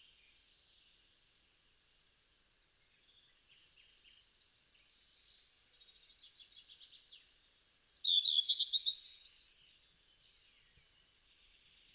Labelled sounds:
Common Redstart (Phoenicurus phoenicurus)